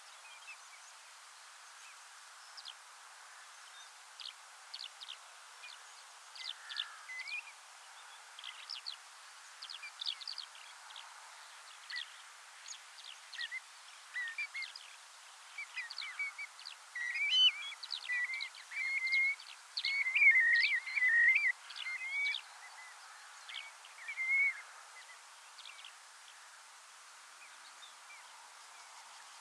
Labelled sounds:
European Golden Plover (Pluvialis apricaria)
- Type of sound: flight call